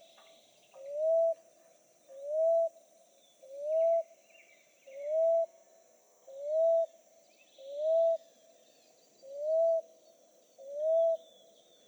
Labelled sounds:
Common Ground Dove (Columbina passerina)
- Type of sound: song